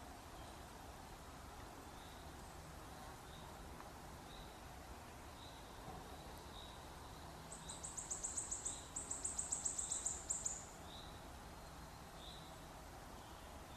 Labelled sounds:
Wood Warbler (Phylloscopus sibilatrix)